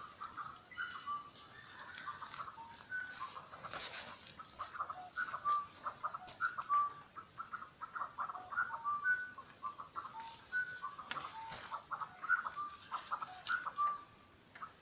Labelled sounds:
Song Wren (Cyphorhinus phaeocephalus)